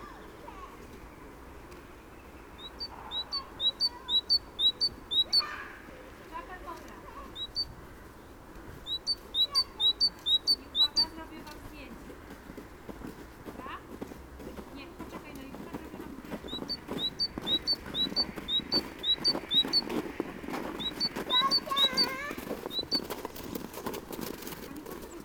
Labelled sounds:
Great Tit (Parus major)
- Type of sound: song